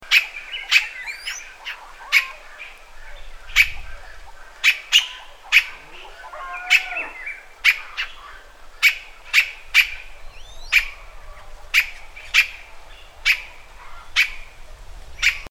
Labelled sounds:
Scarlet-throated Tanager (Compsothraupis loricata)
- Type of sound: chamado
- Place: Sítio Sapupara, Maranguape-CE, Ceará, Brazil
- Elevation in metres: 100
- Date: 2015-02-13 10:20
- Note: remarks:5 fêmeas e um macho; perch-height:6m; distance to observer:10m; habitat:Mata Estacional Seca; recorder:Sony PCM-M10; microphone:Sennheiser ME-066; weather:Ensolarado